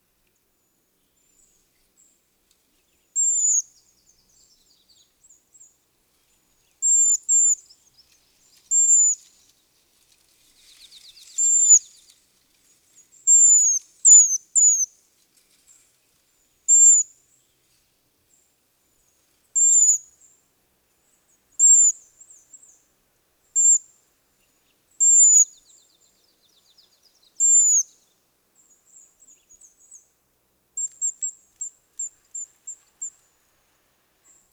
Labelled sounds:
Western Spindalis (Spindalis zena)